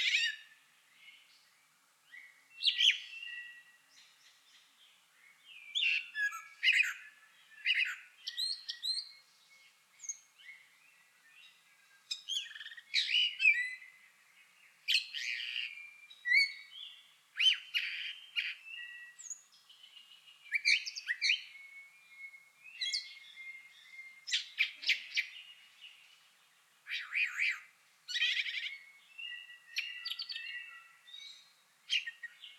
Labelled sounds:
Chinese Blackbird (Turdus mandarinus)